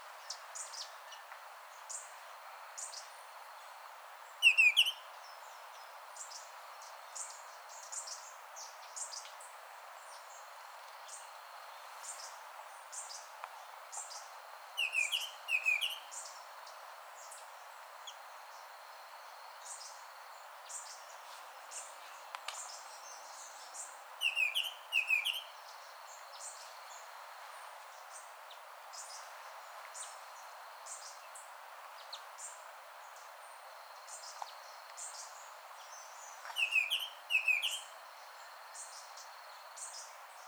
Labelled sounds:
Black-and-white Becard (Pachyramphus albogriseus)
- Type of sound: song